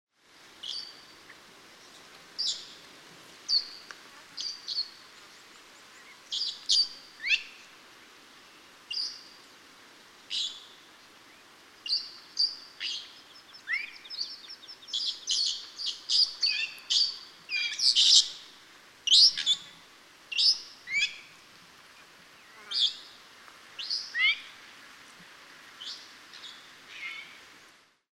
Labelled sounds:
Senegal Parrot (Poicephalus senegalus)
- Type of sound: call
- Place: Kiang West, Lower River, Gambia
- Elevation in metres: 40
- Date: 2018-06-22 10:00